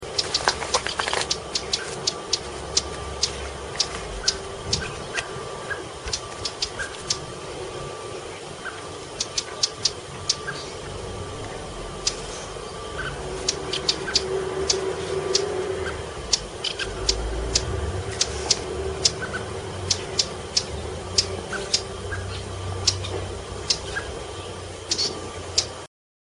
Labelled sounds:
Lesser Whitethroat (Curruca curruca)
- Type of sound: call
- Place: Wirral District (near Birkenhead), Merseyside, England, United Kingdom
- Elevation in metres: 3
- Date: 2012-06-16 10:00